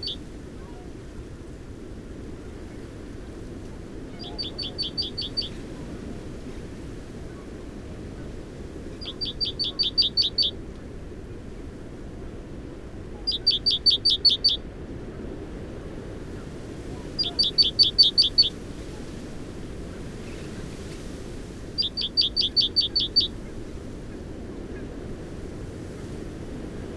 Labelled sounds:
Great Tit (Parus major)
- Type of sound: call